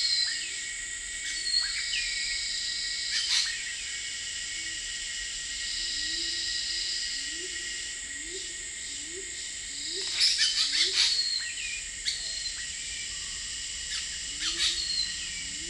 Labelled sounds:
Tooth-billed Bowerbird (Scenopoeetes dentirostris)